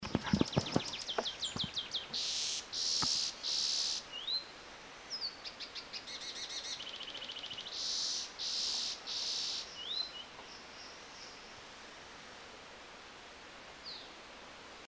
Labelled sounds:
Morelet's Seedeater (Sporophila morelleti)
- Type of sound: call, song
- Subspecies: morelleti
- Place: Rio Bravo Research Area, Orange Walk Dist., Belize
- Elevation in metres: 100
- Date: 1994-02-18